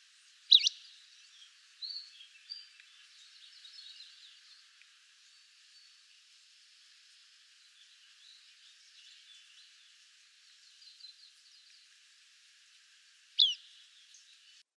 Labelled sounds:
Hammond's Flycatcher (Empidonax hammondii)